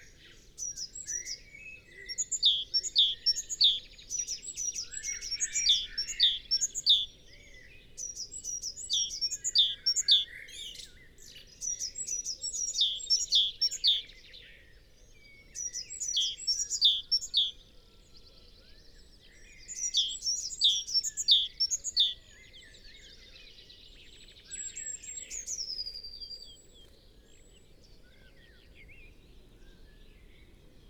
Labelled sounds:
Great Tit (Parus major)
- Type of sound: song